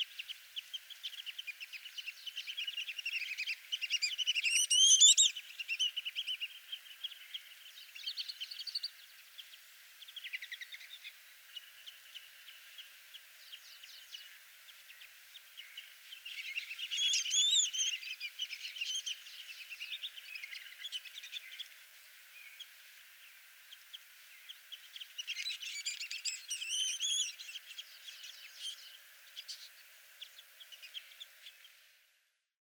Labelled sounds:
Pygmy Nuthatch (Sitta pygmaea)
- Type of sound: call